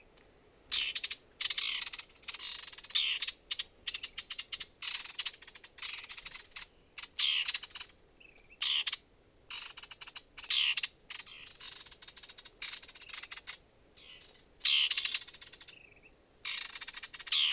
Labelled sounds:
Moustached Wren (Pheugopedius genibarbis)
- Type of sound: alarm call, call
- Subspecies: genibarbis
- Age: adult, juvenile
- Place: Poções, State of Bahia, Brazil
- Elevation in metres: 850
- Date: 2023-02-24 17:33